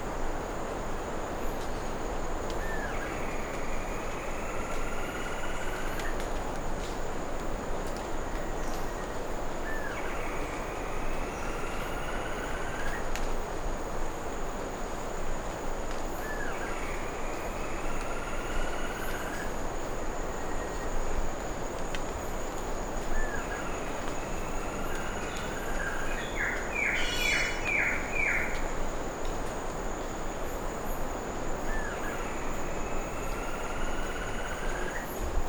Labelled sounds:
Kofiau Paradise Kingfisher (Tanysiptera ellioti)
- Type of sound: song